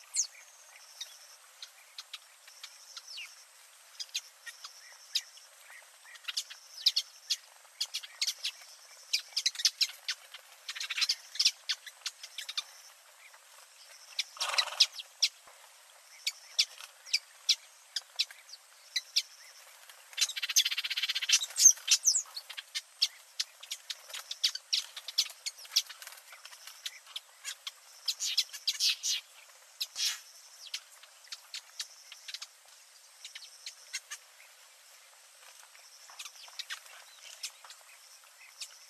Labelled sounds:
Black-headed Weaver (Ploceus melanocephalus)